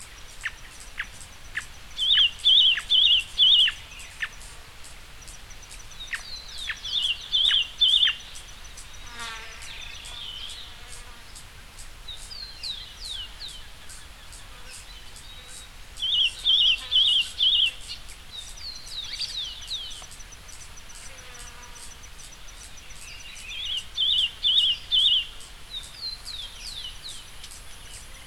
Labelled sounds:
Grey-eyed Greenlet (Hylophilus amaurocephalus)
- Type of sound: song
- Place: Boa Nova dry area, Bahia, Brazil
- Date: 2004-02-04 09:00
- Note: ID certainty 100%. (Archiv. tape 307 side A track 5 seq. A)